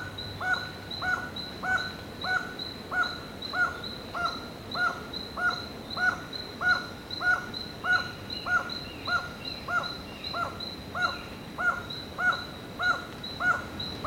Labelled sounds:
Crimson-rumped Toucanet (Aulacorhynchus haematopygus)
- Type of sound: song